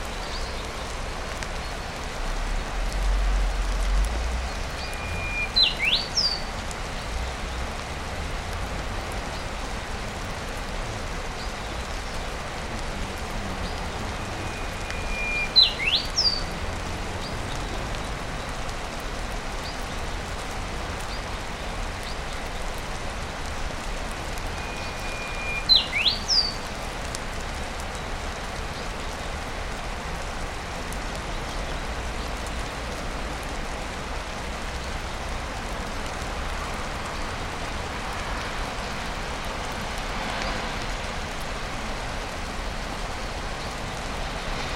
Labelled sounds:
Brown-flanked Bush Warbler (Horornis fortipes)
- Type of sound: song